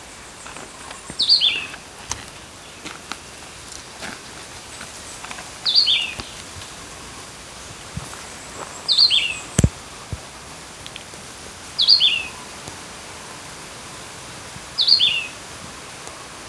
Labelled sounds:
Cuban Vireo (Vireo gundlachii)
- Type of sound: song
- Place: La Palma, Pinar del Río, Cuba
- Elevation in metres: 260
- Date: 2017-03-22 11:02